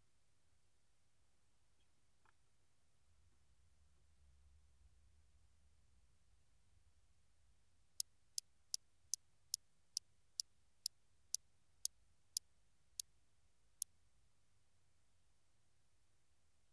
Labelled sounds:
Large Marsh Grasshopper (Stethophyma grossum)